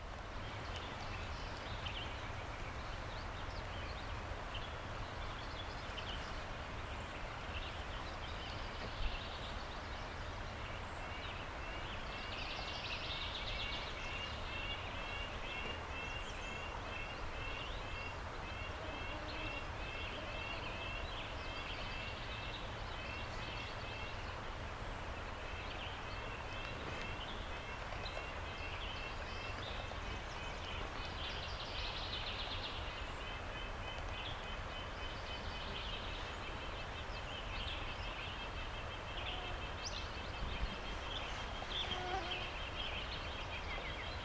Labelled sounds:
Red-breasted Nuthatch (Sitta canadensis)
- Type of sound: call
- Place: Logging Creek Area GNP, Flathead County, Montana, United States
- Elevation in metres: 1000
- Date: 2016-06-18 13:37